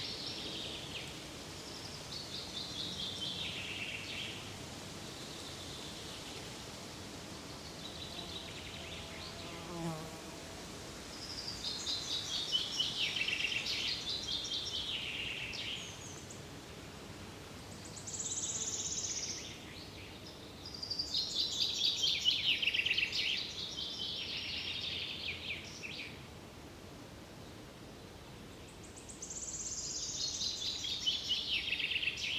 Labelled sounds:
Common Chaffinch (Fringilla coelebs)
- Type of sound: song